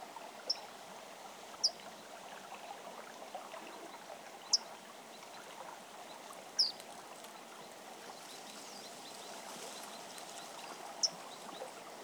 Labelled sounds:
Pine Bunting (Emberiza leucocephalos)
- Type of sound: call
- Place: Batshireet, Khentii, Mongolia
- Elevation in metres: 1200
- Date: 2018-09-19 08:00